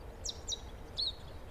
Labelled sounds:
Cetti's Warbler (Cettia cetti)
- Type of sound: call
- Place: Alt Camp (near El Pla de Santa Maria), Tarragona, Catalunya, Spain
- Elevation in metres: 320
- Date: 2020-08-11 09:00